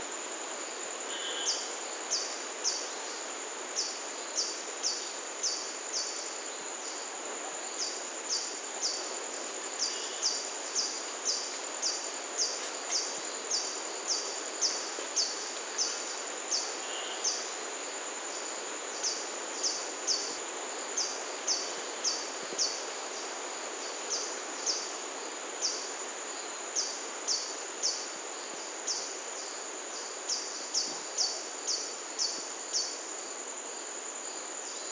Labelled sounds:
Brown Violetear (Colibri delphinae)
- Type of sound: song
- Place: Serranía Sadiri, Madidi NP, La Paz, Bolivia
- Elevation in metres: 900
- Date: 2017-11-07 16:00